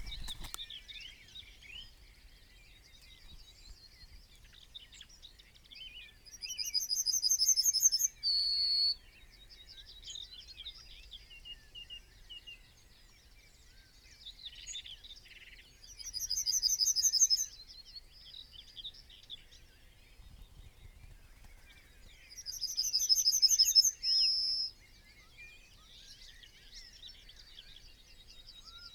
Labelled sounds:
Yellowhammer (Emberiza citrinella)
- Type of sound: song